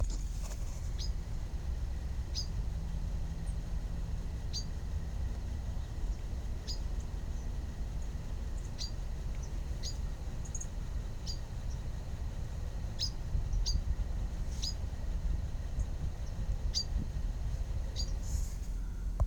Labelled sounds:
Harris's Sparrow (Zonotrichia querula)
- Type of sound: call
- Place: Bemidji, Beltrami County, Minnesota, United States
- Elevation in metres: 420
- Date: 2017-10-13 09:00